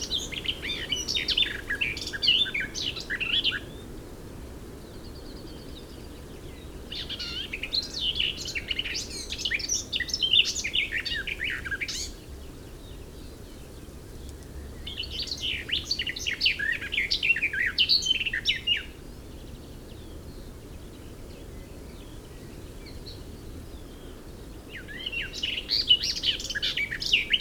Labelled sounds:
Garden Warbler (Sylvia borin)
- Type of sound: song
- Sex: male
- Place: Ryedale District (near Weaverthorpe), North Yorkshire, England, United Kingdom
- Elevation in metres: 110
- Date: 2013-05-13 06:18